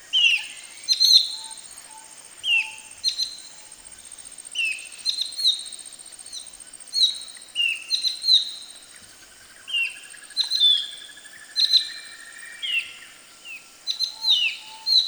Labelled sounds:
Red-billed Pied Tanager (Lamprospiza melanoleuca)
- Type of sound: song